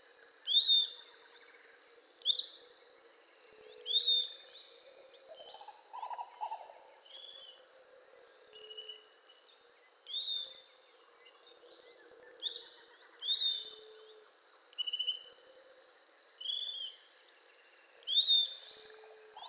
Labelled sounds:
Green Ibis (Mesembrinibis cayennensis)
- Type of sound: call